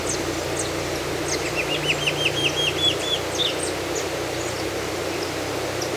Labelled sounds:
Green-backed Becard (Pachyramphus viridis)
- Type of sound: song
- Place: Pousada dos Lobos, Itamonte, Minas Gerais, Brazil
- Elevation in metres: 1800
- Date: 2023-02-21 07:15